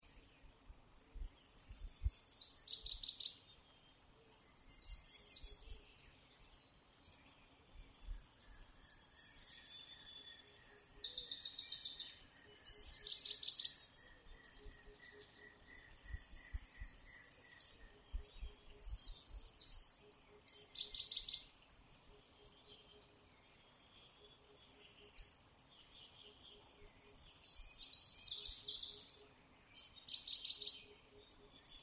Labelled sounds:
Indian Blue Robin (Larvivora brunnea)
- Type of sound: call
- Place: Rashet Forest, Darjeeling, West Bengal, India
- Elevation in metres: 1700
- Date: 2016-06-03 06:41